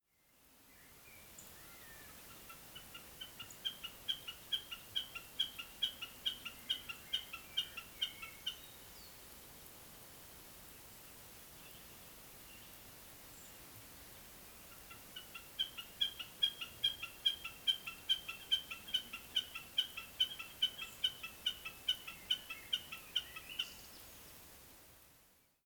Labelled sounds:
Common Snipe (Gallinago gallinago)
- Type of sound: duet, song, subsong
- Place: Gmina Dubeninki (near Czarnowo Średnie), gołdapski, Warmińsko-Mazurskie, Poland
- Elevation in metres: 190
- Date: 2021-04-12 15:30